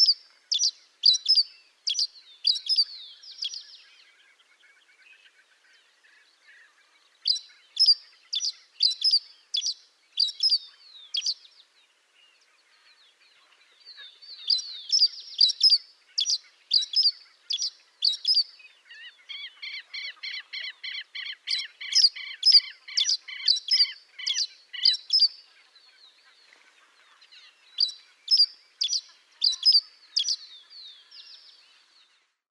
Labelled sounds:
Patagonian Sierra Finch (Phrygilus patagonicus)
- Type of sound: song